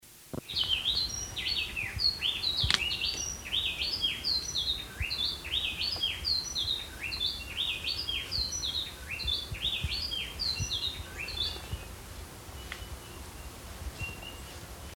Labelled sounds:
Hermit Wood Wren (Henicorhina anachoreta)
- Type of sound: song
- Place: Magdalena: San Lorenzo ridge, Sierra Nevada de Santa Marta, Colombia
- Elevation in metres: 2580
- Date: 2007-02-04 10:30
- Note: Humid forest. Krabbe (2008) cut 2. Tape reference: B 674-677